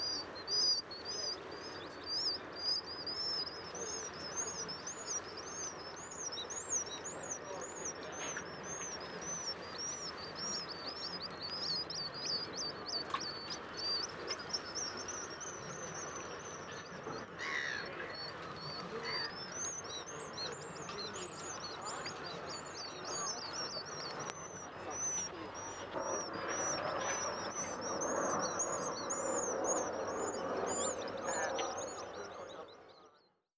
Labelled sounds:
Black Guillemot (Cepphus grylle)
- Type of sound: call